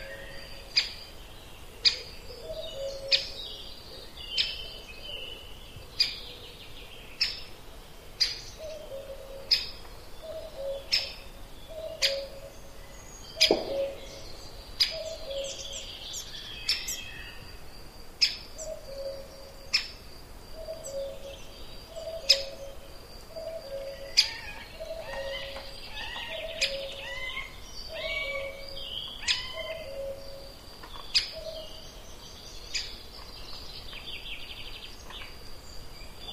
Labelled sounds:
Great Spotted Woodpecker (Dendrocopos major)
- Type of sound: call